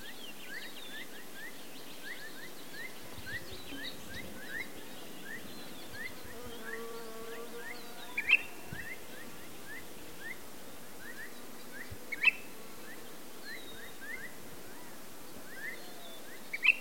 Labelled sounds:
Ash-throated Flycatcher (Myiarchus cinerascens)
- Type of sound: call